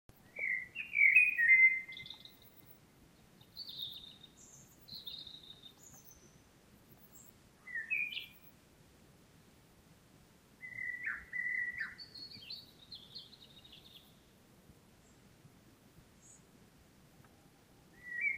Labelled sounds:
Common Blackbird (Turdus merula)
- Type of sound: song
- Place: Oder-Spree (near Storkow (Mark)), Brandenburg, Germany
- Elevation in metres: 40
- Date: 2019-07-15 04:39